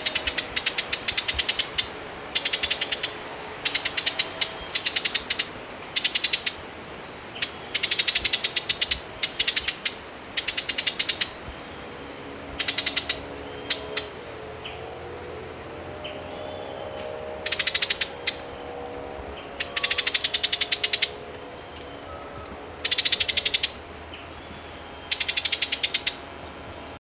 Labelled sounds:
Fawn-breasted Wren (Cantorchilus guarayanus)
- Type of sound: call